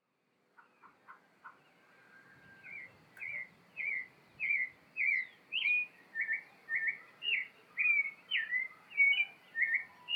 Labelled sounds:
Clay-colored Thrush (Turdus grayi)
- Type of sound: song
- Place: San Francisco (near Pará), San Isidro, Heredia, Costa Rica
- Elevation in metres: 1300
- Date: 2024-03-24 05:15